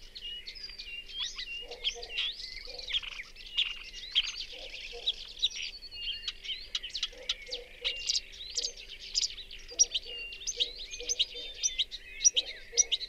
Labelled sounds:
Marsh Warbler (Acrocephalus palustris)
- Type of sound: song